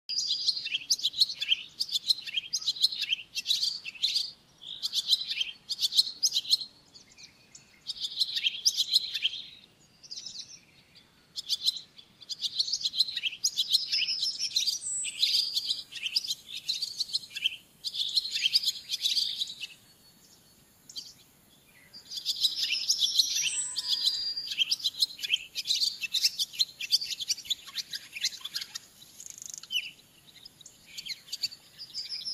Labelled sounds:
Barn Swallow (Hirundo rustica)
- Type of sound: song
- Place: Oder-Spree (near Storkow (Mark)), Brandenburg, Germany
- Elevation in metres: 40
- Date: 2016-05-21 05:20